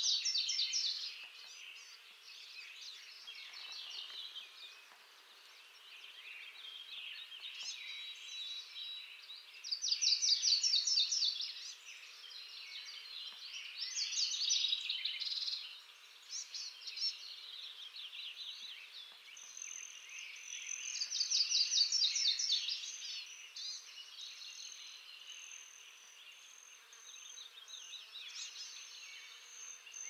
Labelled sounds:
Virginia's Warbler (Leiothlypis virginiae)
- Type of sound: song